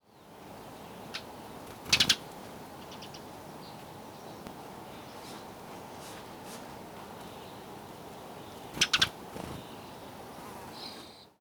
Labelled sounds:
Eurasian Tree Sparrow (Passer montanus)
- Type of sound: call
- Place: Tori, Tori Parish, Pärnu maakond, Estonia
- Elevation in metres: 20
- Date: 2023-06-25 06:00